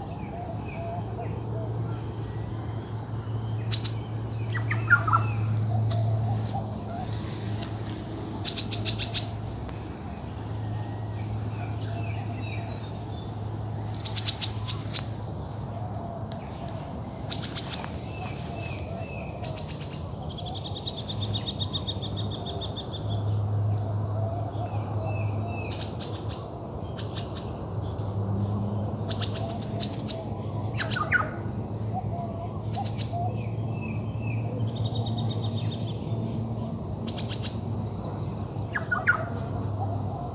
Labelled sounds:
Green Oriole (Oriolus flavocinctus)
- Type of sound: song